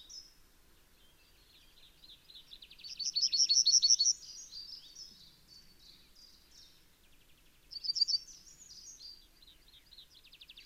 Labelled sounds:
Yellowhammer (Emberiza citrinella)
- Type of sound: song